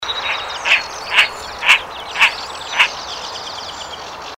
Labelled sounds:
Great Crested Grebe (Podiceps cristatus)
- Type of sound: call
- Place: Linlithgow Loch, West Lothian, Scotland, United Kingdom
- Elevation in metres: 50
- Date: 2013-05-10 07:00
- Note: Unseen bird in thick reeds at the waters edge. Little and Great Crested Grebe were seen here but don't sound like this*. Any suggestions if it's not a rail welcome. *Ok so they do sound like this, thanks for the correction Shaun. I didn't hear anything like this when we were there but I don't often get to hear this species